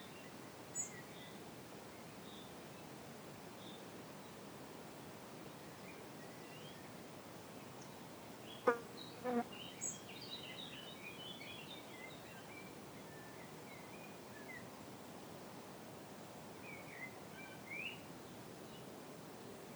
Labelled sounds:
Spotted Flycatcher (Muscicapa striata)